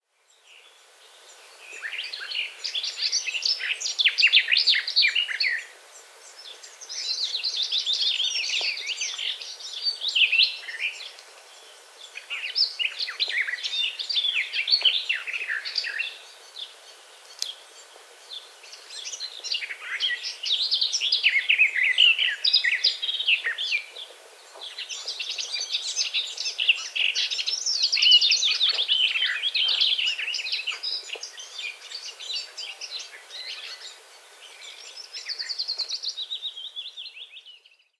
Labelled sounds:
Garden Warbler (Sylvia borin)
- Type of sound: song
- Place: Kirkkojärvi, Hamina, Kymenlaakso, Finland
- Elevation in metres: 0
- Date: 2017-05-27 11:00